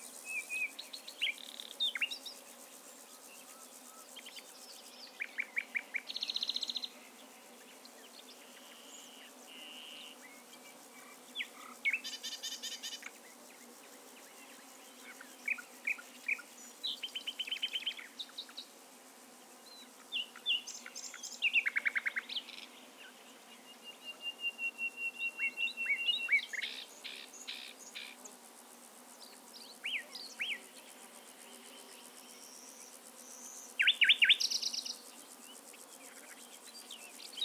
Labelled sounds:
Common Nightingale (Luscinia megarhynchos)
- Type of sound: song